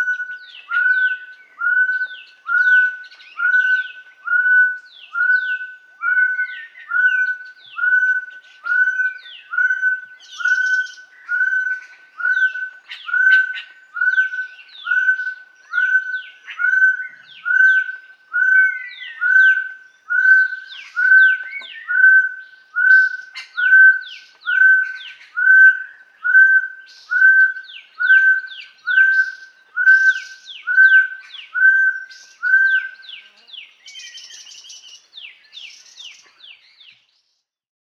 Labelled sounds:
Malayan Partridge (Arborophila campbelli)
- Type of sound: song